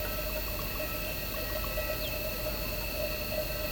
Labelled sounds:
Ortolan Bunting (Emberiza hortulana)
- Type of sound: nocturnal flight call
- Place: Sare, Pyrénées-Atlantiques, Nouvelle-Aquitaine, France
- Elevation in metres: 440
- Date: 2021-09-02 03:23
- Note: "Tew" call